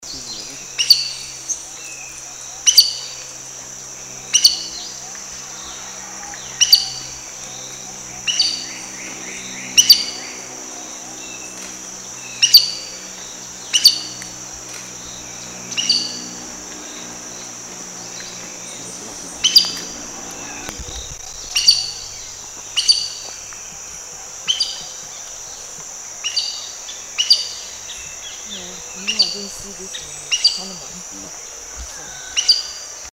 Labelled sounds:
Fiery-billed Aracari (Pteroglossus frantzii)
- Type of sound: call
- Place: Bosque del Rio Tigre Lodge, Osa Peninsula, Costa Rica
- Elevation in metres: 130
- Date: 2014-01-22 10:30